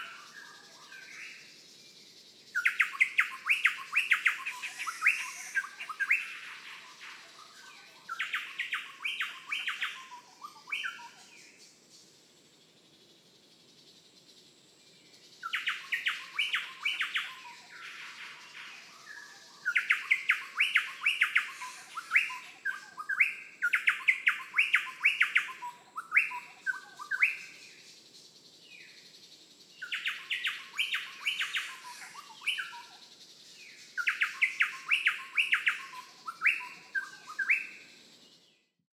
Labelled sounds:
Chowchilla (Orthonyx spaldingii)
- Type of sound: song